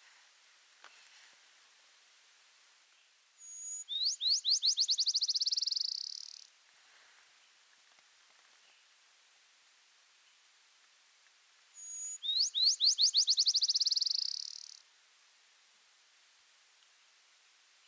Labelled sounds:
Black-chinned Sparrow (Spizella atrogularis)
- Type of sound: song